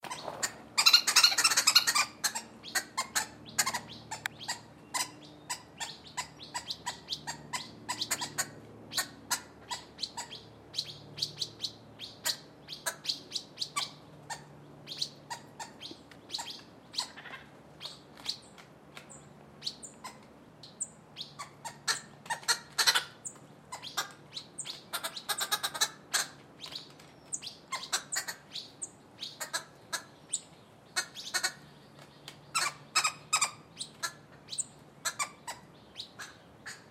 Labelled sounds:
Green Wood Hoopoe (Phoeniculus purpureus)
- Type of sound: call
- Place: Port Alfred, Western District, Eastern Cape, South Africa
- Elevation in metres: 120
- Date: 2018-07-06 10:30
- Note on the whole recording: A small group of Green Wood Hoopoes calling while foraging under the bark in a very large tree on the side of a dry stream in mid winter